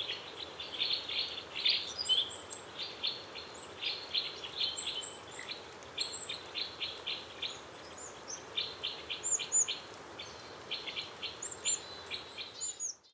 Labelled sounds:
Red Crossbill (Loxia curvirostra)
- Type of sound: flight call